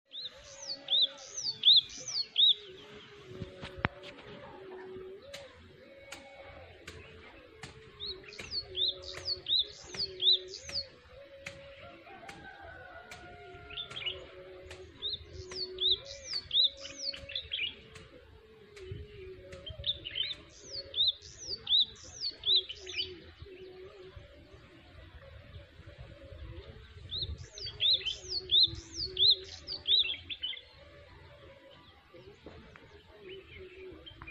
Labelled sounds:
Golden-breasted Bunting (Emberiza flaviventris)
- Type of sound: song
- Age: adult
- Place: Mandegee farm, oloitoktok, Kenya
- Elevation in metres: 1500
- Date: 2020-10-27 14:40
- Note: a bird singing on a fence near my house